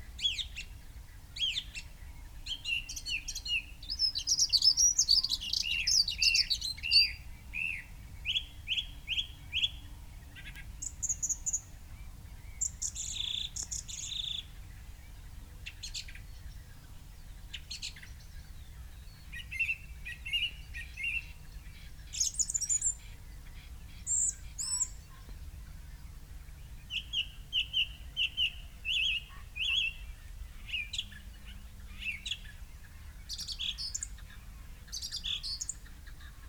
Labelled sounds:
Song Thrush (Turdus philomelos)
- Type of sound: song